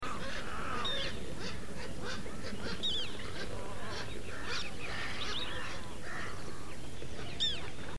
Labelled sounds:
River Tern (Sterna aurantia)
- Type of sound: call
- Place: Ranganathittu Bird Sanctuary, Cauvery River, Karnataka, India
- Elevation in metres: 690
- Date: 2010-01-27